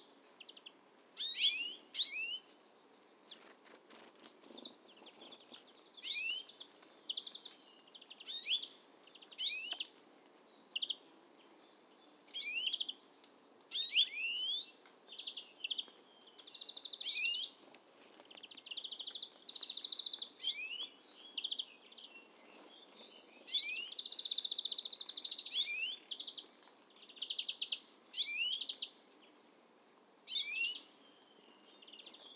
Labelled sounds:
European Greenfinch (Chloris chloris)